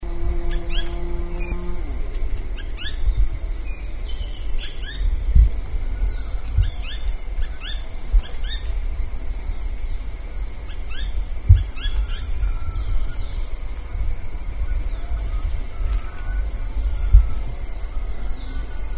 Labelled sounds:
Azara's Spinetail (Synallaxis azarae)
- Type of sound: song
- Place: San Bernardo (Cundinamarca), Colombia
- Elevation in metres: 2500
- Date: 2008-08-03 06:22